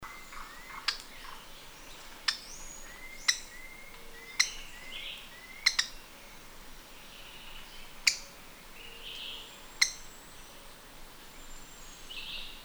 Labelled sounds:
Buff-breasted Tody-Tyrant (Hemitriccus mirandae)
- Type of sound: canto
- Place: Sede do PARNA, Ubajara-CE, Ceará, Brazil
- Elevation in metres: 880
- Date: 2017-02-19 07:20
- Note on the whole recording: habitat:Floresta úmida; recorder:Sony PCM-M10; microphone:Sennheiser ME-066; volume setting:6.; weather:Nublado